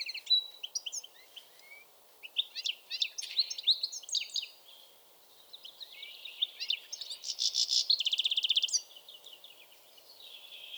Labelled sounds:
European Goldfinch (Carduelis carduelis)
- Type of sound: song